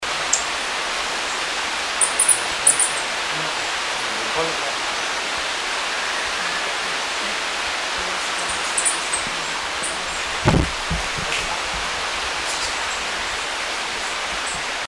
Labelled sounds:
Sooty-capped Bush Tanager (Chlorospingus pileatus)
- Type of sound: call
- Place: Sevegre Lodge, San Gerardo de Dota, Costa Rica
- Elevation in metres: 1200
- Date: 2012-06-30
- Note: several birds moving through understory next to the bridge